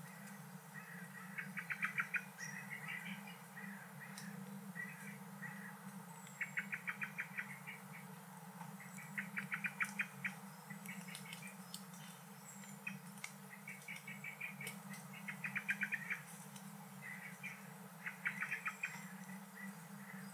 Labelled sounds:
Common Blackbird (Turdus merula)
- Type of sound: call